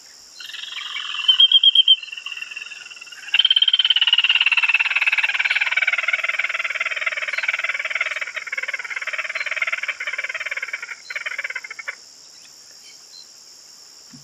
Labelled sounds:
Grey-breasted Crake (Laterallus exilis)
- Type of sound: song
- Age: adult
- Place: Campestre de Goiás, Campestre de Goiás, Goiás, Brazil
- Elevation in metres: 650
- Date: 2020-01-04 7:32
- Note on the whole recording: Gravação original de 25 minutos e retirei grande parte de tempo em que ela não cantava